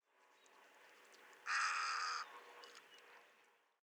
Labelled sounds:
Little Egret (Egretta garzetta)
- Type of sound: flight call
- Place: Baix Ebre (near Deltebre), Tarragona, Catalunya, Spain
- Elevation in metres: 0
- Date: 2023-01-08 16:00